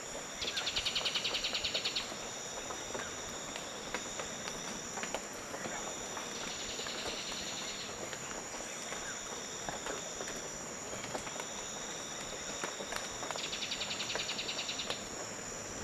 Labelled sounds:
Trilling Gnatwren (Ramphocaenus melanurus)
- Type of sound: call
- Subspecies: duidae
- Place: Rio Bigal Biological Reserve, Orellana, Ecuador
- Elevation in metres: 950
- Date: 2014-11-26 10:00